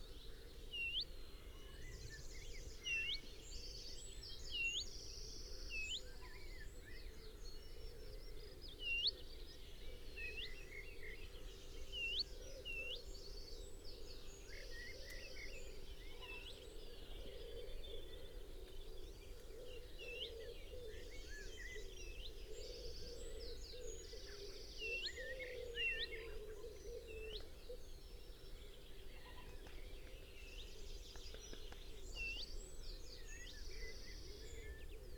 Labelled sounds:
Willow Warbler (Phylloscopus trochilus)
- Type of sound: call